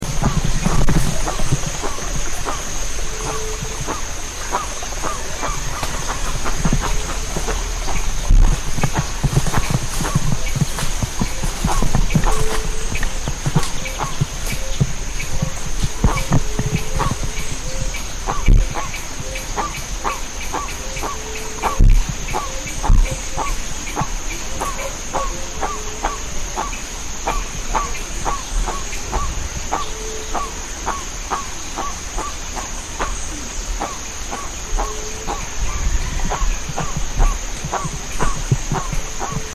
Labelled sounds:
Rusty-margined Guan (Penelope superciliaris)
- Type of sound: vocaliação
- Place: Córrego do Algodão - Caldas Novas, Goiás., Brazil
- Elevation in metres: 890
- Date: 2010-02-02 10:00
- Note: Ave vocalizando enre as árvores da mata cíliar do córrego do algodão , próximo ao lago de Caldas Novas, Goiás